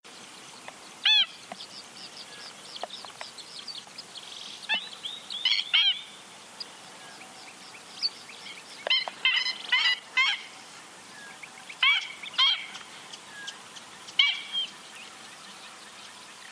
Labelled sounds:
Black-winged Stilt (Himantopus himantopus)
- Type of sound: flight call
- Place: Port Elizabeth, Port Elizabeth, Eastern Cape, South Africa
- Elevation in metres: 10
- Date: 2015-08-31 15:30
- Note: Several birds flying away from a pan of water